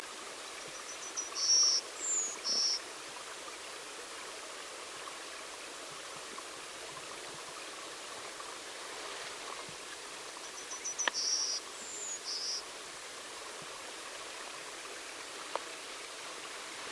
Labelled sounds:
Yellowhammer (Emberiza citrinella)
- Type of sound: song
- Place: Pyrénées National Park (near Arbéost), Hautes-Pyrénées, Midi-Pyrénées, France
- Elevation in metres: 1400
- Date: 2019-03-27 08:30